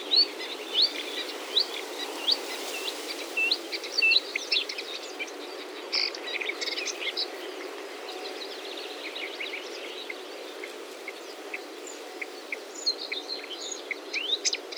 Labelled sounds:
Marsh Warbler (Acrocephalus palustris)